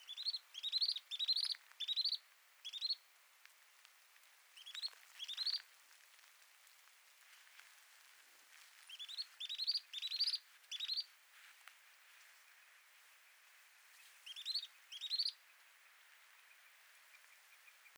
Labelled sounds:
Mouse-colored Thistletail (Asthenes griseomurina)
- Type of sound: song